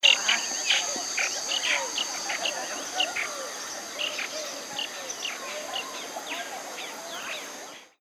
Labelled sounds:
Pectoral Sandpiper (Calidris melanotos)
- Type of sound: flight call
- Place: Reserva Natural Palmarí, Rio Javarí, AM, Brazil
- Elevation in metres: 80
- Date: 2018-08-17 17:30